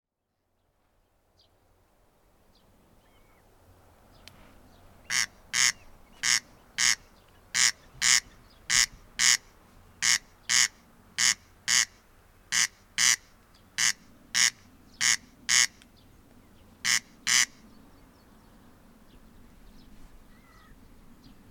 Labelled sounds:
Corn Crake (Crex crex)
- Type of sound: call
- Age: adult
- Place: Tory Island, Ireland
- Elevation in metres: 10
- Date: 2021-07-13 10:30
- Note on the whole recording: Bird calling at very close range from field on track to East Town. Two cuts of same bird, taken several minutes apart, included. Same individual as featured in XC669789